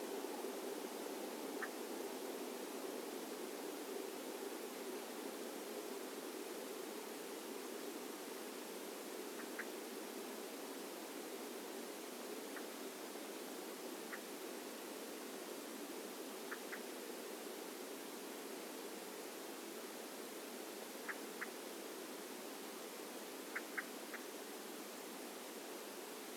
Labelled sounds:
Common Blackbird (Turdus merula)